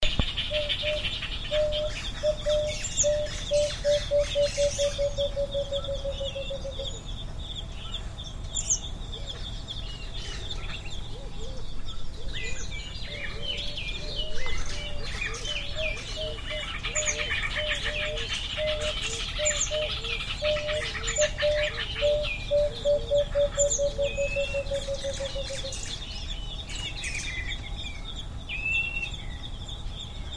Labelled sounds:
Emerald-spotted Wood Dove (Turtur chalcospilos)
- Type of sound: song
- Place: Buffalo Springs and Samburu Reserves, Isiolo, Kenya
- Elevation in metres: 850
- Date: 2015-04-04 07:30